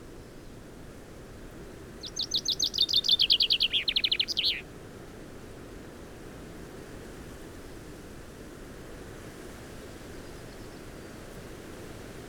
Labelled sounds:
Common Chaffinch (Fringilla coelebs)
- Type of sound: song